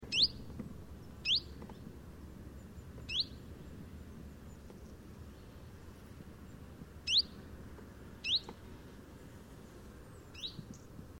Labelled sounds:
Common Chiffchaff (Phylloscopus collybita)
- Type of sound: call
- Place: Sant Pau de la Guàrdia, Anoia, Catalunya, Spain
- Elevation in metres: 650
- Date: 2014-11-01 10:47